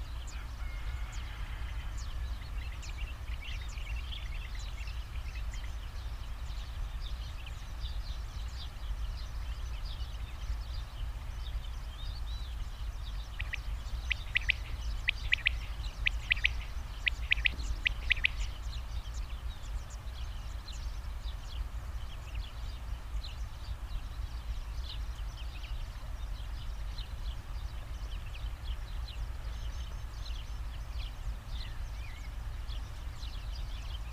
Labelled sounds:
Common Quail (Coturnix coturnix)
- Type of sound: song